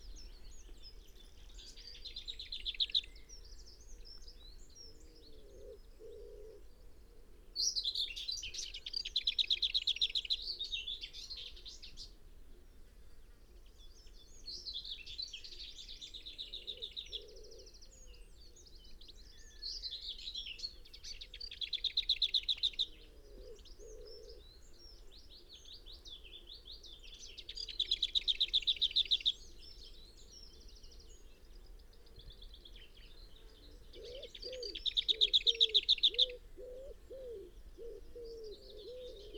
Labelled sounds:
Lesser Whitethroat (Curruca curruca)
- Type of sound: song
- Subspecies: curruca
- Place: Ryedale District (near West Lutton), North Yorkshire, England, United Kingdom
- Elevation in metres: 100
- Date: 2020-05-25 08:04